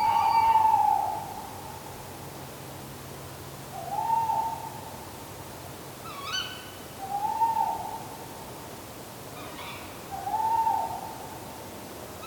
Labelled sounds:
Tawny Owl (Strix aluco)
- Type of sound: song